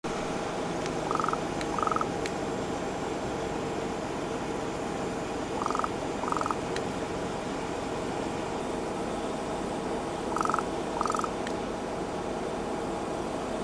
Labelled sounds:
Northern Raven (Corvus corax)
- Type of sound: call
- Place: Banff National Park, Division No. 15, Alberta, Canada
- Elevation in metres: 1900
- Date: 1999-10-02 02:00
- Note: First two calls in sequence. Third call had talking over the top. Cut that out and made the gap from second to fourth the same as first to second for continuity. Bird on ground, very close. Posturing when calling, possibly wanting food. This is the car park at Peyto Lake and a popular spot for tourists